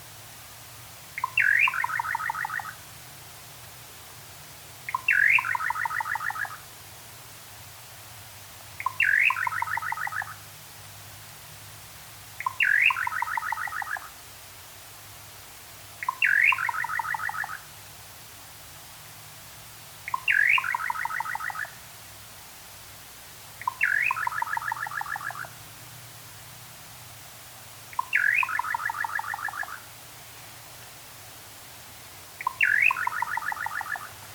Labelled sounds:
Little Nightjar (Setopagis parvula)
- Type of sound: song